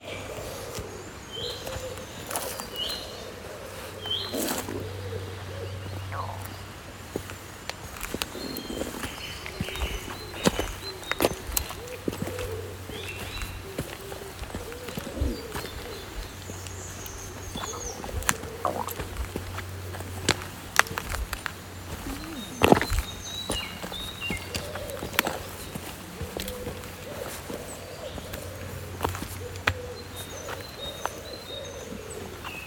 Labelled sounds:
Goldcrest (Regulus regulus)
- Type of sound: song
- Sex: male
- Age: adult
- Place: Apex Lake (near Burnham-on-Sea), Somerset, England, United Kingdom
- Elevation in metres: 10
- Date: 2022-05-02 09:27